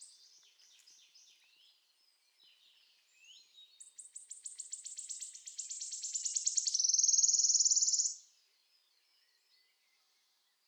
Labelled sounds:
Wood Warbler (Phylloscopus sibilatrix)
- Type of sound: song